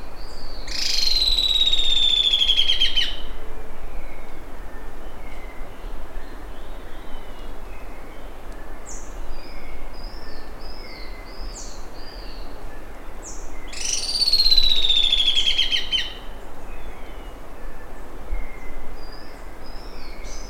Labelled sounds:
Rufous-breasted Leaftosser (Sclerurus scansor)